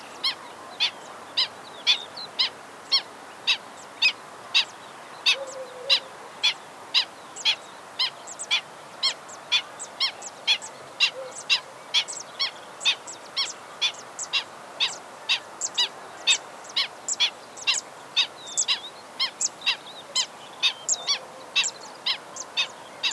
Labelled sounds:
Black-winged Stilt (Himantopus himantopus)
- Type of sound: alarm call, call
- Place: Cabanas de Tavira (near Cabanas), Tavira, Faro, Portugal
- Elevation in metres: 0
- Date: 2019-05-28 20:25